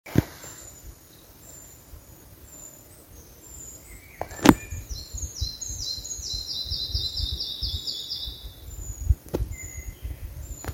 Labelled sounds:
Red-breasted Flycatcher (Ficedula parva)
- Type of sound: song
- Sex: male
- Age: adult
- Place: Tierp Municipality, Uppsala County, Sweden
- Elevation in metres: 60
- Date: 2022-06-04 10:00